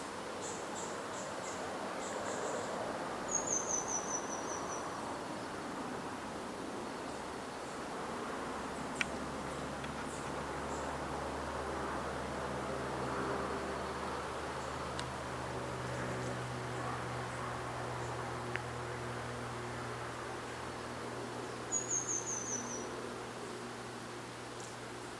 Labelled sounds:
Pin-tailed Manakin (Ilicura militaris)
- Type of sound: song